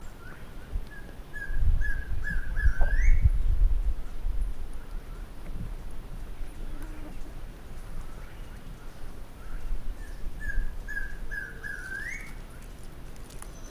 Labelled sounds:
Watkins's Antpitta (Grallaria watkinsi)
- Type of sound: song
- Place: Via Achima/Los Corrales, near Reserva Jorupe (sharp S-curve), Macara, Loja, Ecuador
- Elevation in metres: 800
- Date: 2020-02-07 16:39